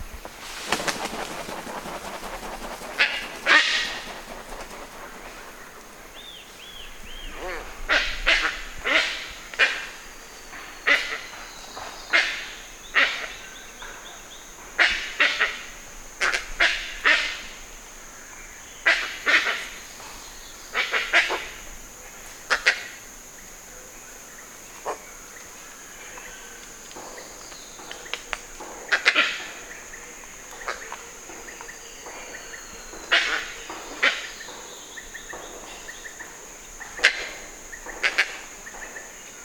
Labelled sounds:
White-thighed Hornbill (Bycanistes albotibialis)
- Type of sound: call
- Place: Budongo forest, Royal Mile, Bujenje (near Masindi), Masindi, Western Region, Uganda
- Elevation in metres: 1100
- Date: 2018-07-25 00:00